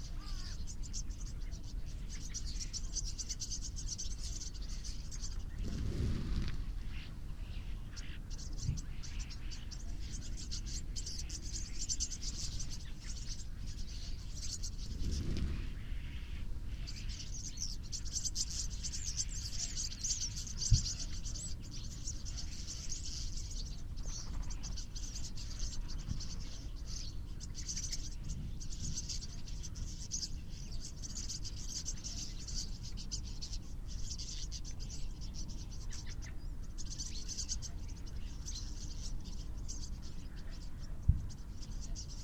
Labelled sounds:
Common Starling (Sturnus vulgaris)